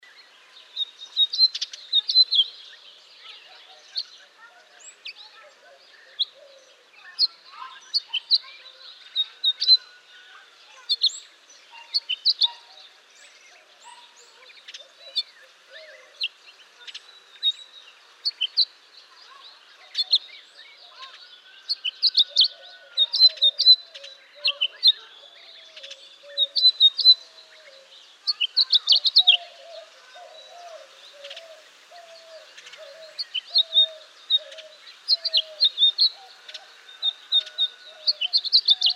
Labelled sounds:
House Finch (Haemorhous mexicanus)
- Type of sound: call, song
- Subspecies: sonoriensis
- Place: Alamos, Sonora, Mexico
- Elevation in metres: 300
- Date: 2016-03-20 14:54
- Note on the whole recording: sonoriensis as used by LL Short, seems to be current IOC choice, too; male singing from a perch inside a medium-height tree in a residential area